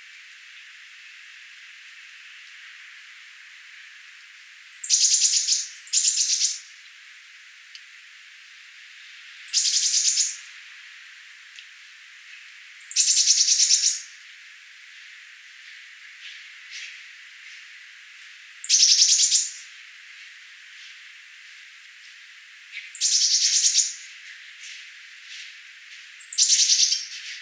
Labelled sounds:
Eurasian Blue Tit (Cyanistes caeruleus)
- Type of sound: call